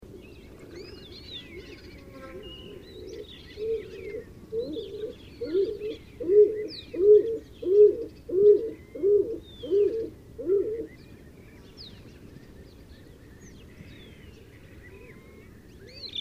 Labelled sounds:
Stock Dove (Columba oenas)
- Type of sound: song
- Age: adult
- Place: Castelldans, Les Garrigues, Catalunya, Spain
- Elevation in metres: 360
- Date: 2020-08-19 08:30